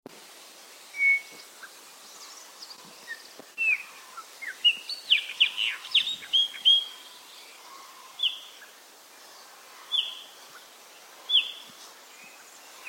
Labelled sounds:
Chopi Blackbird (Gnorimopsar chopi)
- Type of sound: call, song
- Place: Campo Mourão, estado do Paraná., Brazil
- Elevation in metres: 500
- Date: 2017-11-12 09:30